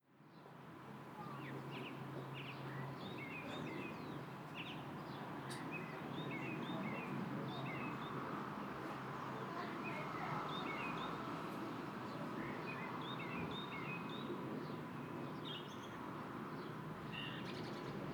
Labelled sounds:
Common Blackbird (Turdus merula)
- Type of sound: song
- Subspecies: merula
- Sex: male
- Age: adult
- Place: Hochdorf / Enz, Baden-Württemberg, Germany
- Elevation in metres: 360
- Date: 2023-02-23 16:47